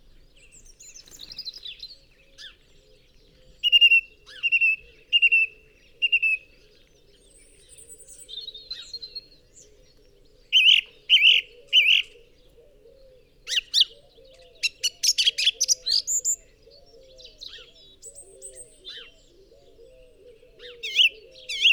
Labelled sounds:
Song Thrush (Turdus philomelos)
- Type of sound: song